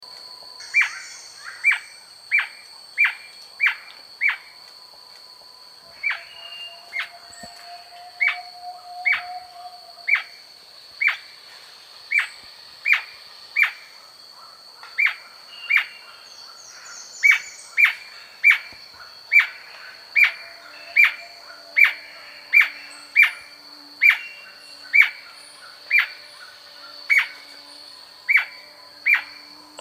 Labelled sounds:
White-streaked Antvireo (Dysithamnus leucostictus)
- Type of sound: call
- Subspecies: tucuyensis
- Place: Henri Pittier NP, Aragua, Venezuela
- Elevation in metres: 1100
- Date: 2009-03-03